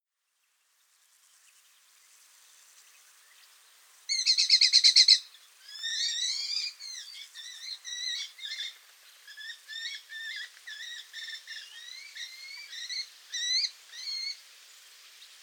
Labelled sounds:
Red-footed Falcon (Falco vespertinus)
- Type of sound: begging call, call
- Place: Tiszafüred, Tiszafüred District, Jász-Nagykun-Szolnok, Hungary
- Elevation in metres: 90
- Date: 2021-07-05 10:19